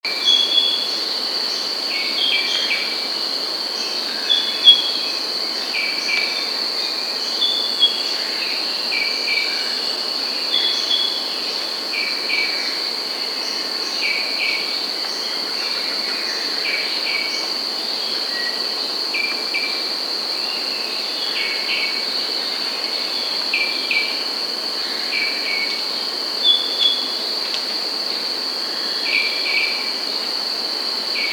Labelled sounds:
Waller's Starling (Onychognathus walleri)
- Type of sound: call
- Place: Nyumbanitu, Udzungwa Mts, Iringa Region, Tanzania
- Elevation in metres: 1720
- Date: 1992-03-24 06:56
- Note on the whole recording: At least two birds heard with two different call types - the "dy-dy" seems to be the most unusual while the double "di-di" the most commonly heard. The latter can be heard over a good distance. Honestly - this is an assumption that it is the same species calling with two different call types - maybe David M or Elia M can help here. (2022 - possible a mistake for Slender-billed starling!)